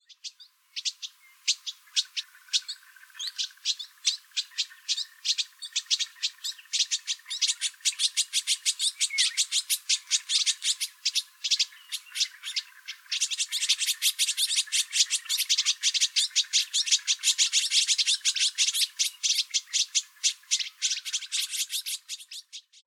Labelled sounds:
Red-billed Firefinch (Lagonosticta senegala)
- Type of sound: call
- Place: JB Marks Local Municipality (near Riastuine AH), Southern DC, North West, South Africa
- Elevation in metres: 1400
- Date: 2021-03-26 07:00